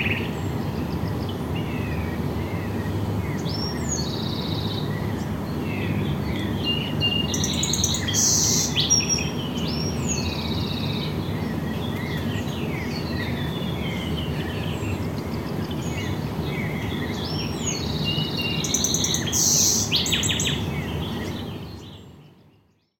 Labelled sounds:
Song Sparrow (Melospiza melodia)
- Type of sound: song